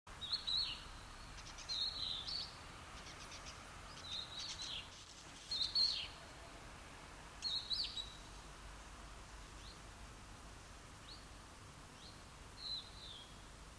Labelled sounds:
Crested Lark (Galerida cristata)
- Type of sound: flight call
- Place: universidad pablo olavide, sevilla, andalucía, Spain
- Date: 2015-10-30
- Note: Esta universidad cuenta con un campus muy rico en biodiversidad ya que es un pequeño mosaico de ecosistemas. Dispone de dos pequeñas lagunas irrigadas por el llamado Canal de los presos. Además tiene un bosquete de pinos, una zona adehesada con árboles variados incluídos Ficus, Morus, populus, Arbutus, Olea, y una zona de pastizal abierto. los mismos edificios al estar rodeados de naturaleza también son un hábiytat en sí mismos. La Sociedad Española de Ornitología ha montado allí una delegación y hay diversos proyectos de alumnos y profesores relacionados con la naturaleza